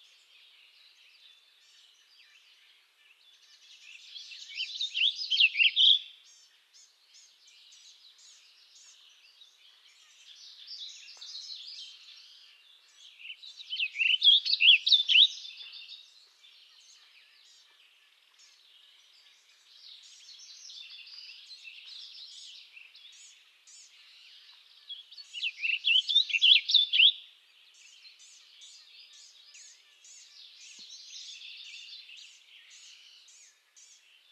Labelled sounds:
Warbling Vireo (Vireo gilvus)
- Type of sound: song